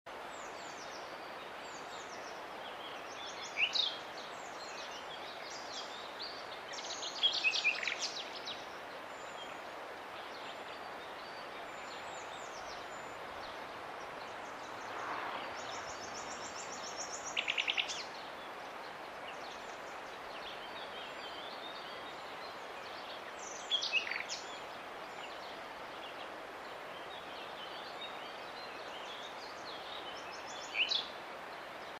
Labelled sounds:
Common Nightingale (Luscinia megarhynchos)
- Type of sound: song
- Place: parque natural sierra norte, sevilla, andalucía, Spain
- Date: 2015-04-17